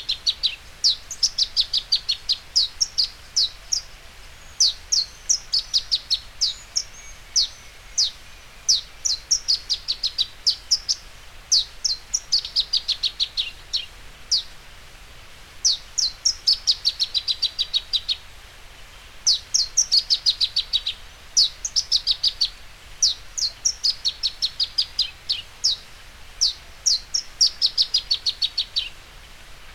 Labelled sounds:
Southern Yellowthroat (Geothlypis velata)
- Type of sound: song